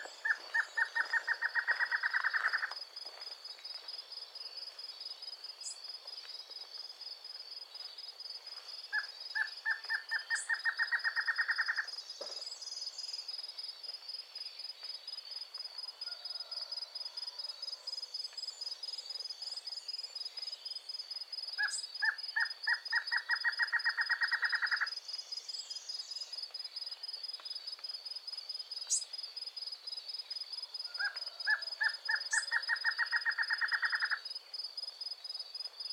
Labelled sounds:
Northern Slaty Antshrike (Thamnophilus punctatus)
- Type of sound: song